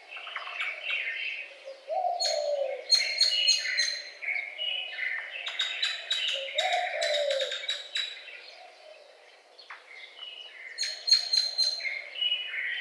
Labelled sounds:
Chinese Blackbird (Turdus mandarinus)
- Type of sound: call